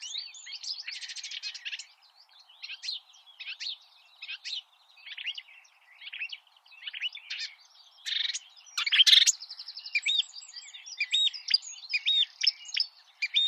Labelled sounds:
Marsh Warbler (Acrocephalus palustris)
- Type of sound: song